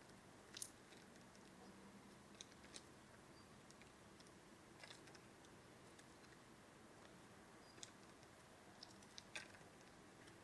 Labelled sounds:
Hooded Crow (Corvus cornix)